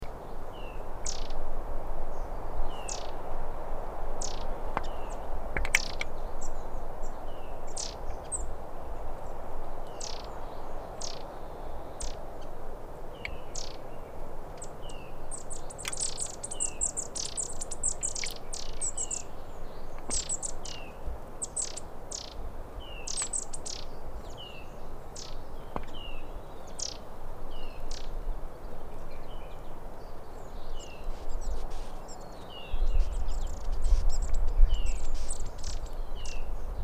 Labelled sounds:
Black-browed Bushtit (Aegithalos bonvaloti)
- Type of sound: call
- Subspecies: bonvaloti
- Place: Hills west of Shuhe, near Lijiang, Yunnan (2580m), China
- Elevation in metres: 2600
- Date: 2012-06-08 11:20
- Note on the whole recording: Small flock in conifers. The higher pitched calls seem to be given mainly in flight